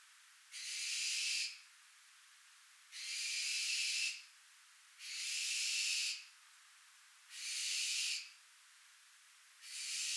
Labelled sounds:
Western Barn Owl (Tyto alba)